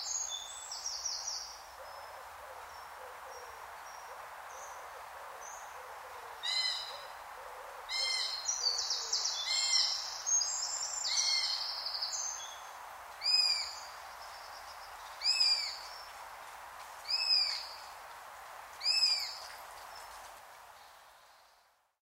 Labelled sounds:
Eurasian Sparrowhawk (Accipiter nisus)
- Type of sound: Calls of fledgelings